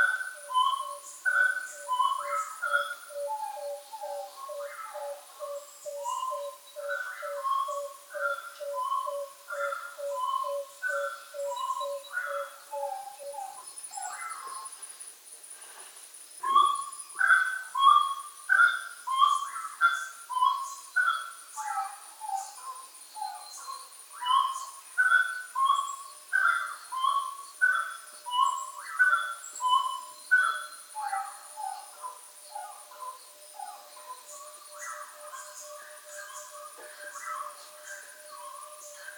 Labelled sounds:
Tawny-bellied Screech Owl (Megascops watsonii)
- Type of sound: song